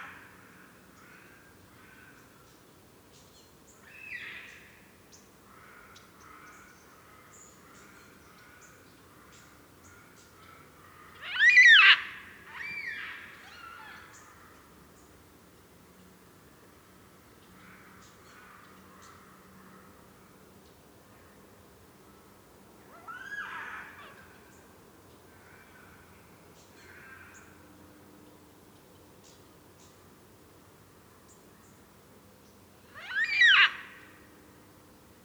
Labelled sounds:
Yellow-tailed Black Cockatoo (Zanda funerea)
- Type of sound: call